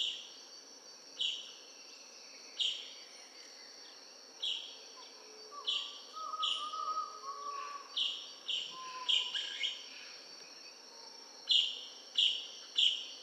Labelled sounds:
Boat-billed Flycatcher (Megarynchus pitangua)
- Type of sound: dawn song